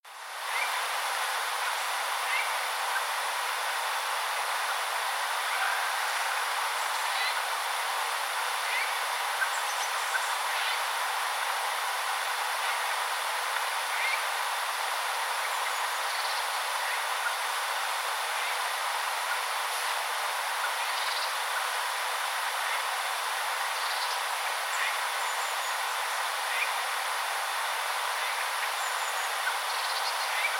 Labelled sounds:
Eurasian Nuthatch (Sitta europaea)
- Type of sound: call
- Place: Mérignac, Gironde, Aquitaine-Limousin-Poitou-Charentes, France
- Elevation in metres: 40
- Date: 2016-11-29 12:00
- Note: Call coming from the top of the trees. Many species present. Wood composed of holm oak, old pines woods, maritime pines, strawberry trees